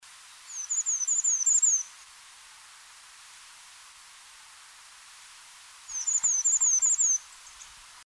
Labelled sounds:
Bay-breasted Warbler (Setophaga castanea)
- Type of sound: song
- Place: Cumberland Falls, Whitley County, Kentucky, United States
- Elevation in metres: 240
- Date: 2015-04-24
- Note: In the afternoon, between 3:30PM and 4:30PM, bird not seen, trapped in a recording